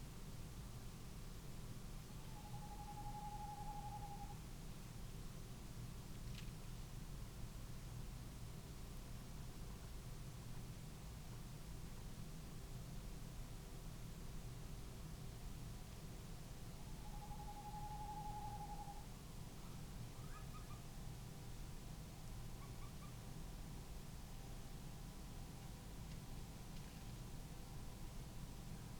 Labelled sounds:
Tawny Owl (Strix aluco)